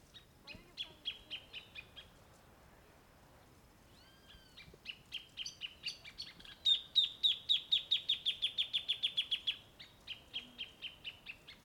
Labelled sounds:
Greater Thornbird (Phacellodomus ruber)
- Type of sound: song
- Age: adult
- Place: Villa Hernandarias, Paraná Department, Entre Rios, Argentina
- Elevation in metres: 40
- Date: 2022-02-23 19:00